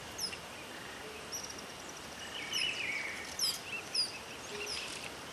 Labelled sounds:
Blue-tufted Starthroat (Heliomaster furcifer)
- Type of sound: call
- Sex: male
- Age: adult
- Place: Várzea do Rio Meia Ponte - Goiânia-Goiás, Brazil
- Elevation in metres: 700
- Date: 2023-09-01 9:18
- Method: in the hand